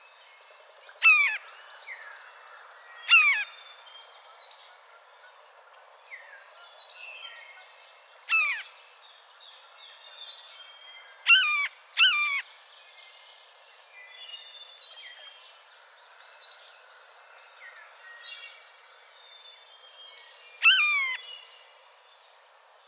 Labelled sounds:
Blue Jay (Cyanocitta cristata)
- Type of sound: mimicry
- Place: Kettle Moraine State Park, South Unit, Waukesha Co., Wisconsin, United States
- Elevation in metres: 270
- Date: 2010-05-01 06:00
- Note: mimicking Red-shouldered Hawk